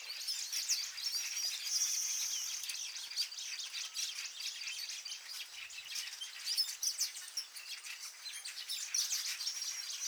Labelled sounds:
Village Weaver (Ploceus cucullatus)
- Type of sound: song
- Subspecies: cucullatus
- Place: Ngalou, Palmarin, Fatick, Senegal
- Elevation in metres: 5
- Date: 2017-09-04 08:30
- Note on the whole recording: at a small colony